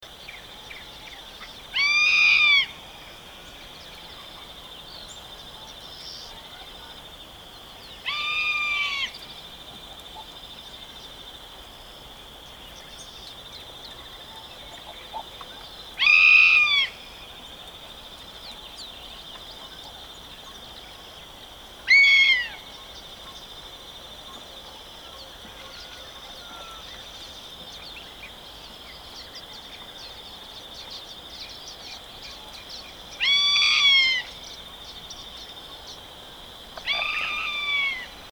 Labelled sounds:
Long-crested Eagle (Lophaetus occipitalis)
- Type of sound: call
- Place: Mwekera Dam, Copperbelt Province, Zambia
- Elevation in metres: 1200
- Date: 2023-09-10